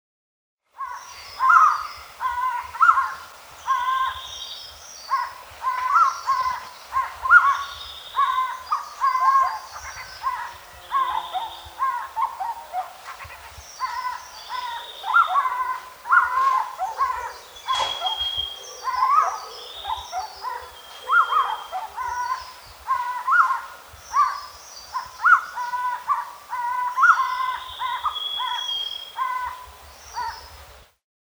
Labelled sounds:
Striated Laughingthrush (Grammatoptila striata)
- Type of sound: call
- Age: adult
- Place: Pele La, Bhutan
- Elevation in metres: 2800
- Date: 1994-05-03 09:30